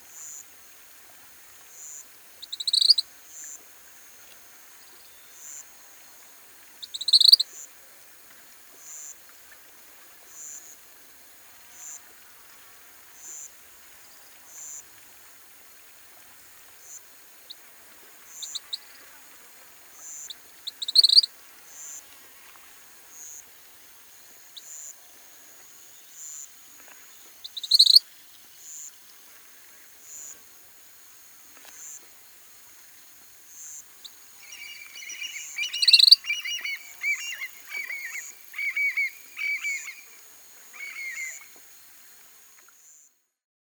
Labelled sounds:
Grey Kingbird (Tyrannus dominicensis)
- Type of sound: call